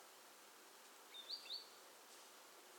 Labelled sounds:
Green Sandpiper (Tringa ochropus)
- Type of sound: nocturnal flight call
- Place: Coulaines, Sarthe, Pays de la Loire, France
- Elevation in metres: 50
- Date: 2020-07-22 03:00